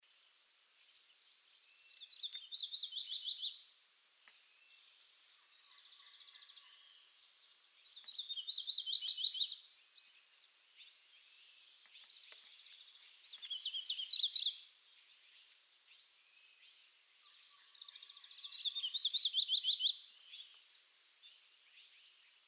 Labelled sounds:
Brown Creeper (Certhia americana)
- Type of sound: call, song
- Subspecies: albescens
- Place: South Fork Cave Creek Canyon, Chiricahua Mountains, Cochise County, Arizona, United States
- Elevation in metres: 1600
- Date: 2016-05-28 05:18
- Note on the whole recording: from high in a dead, burned pine, mostly calls, occasional songs; albescens; 1st recording of this bird on this date